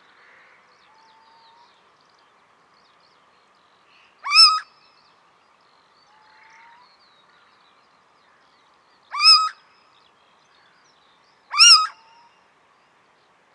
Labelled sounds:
Little Owl (Athene noctua)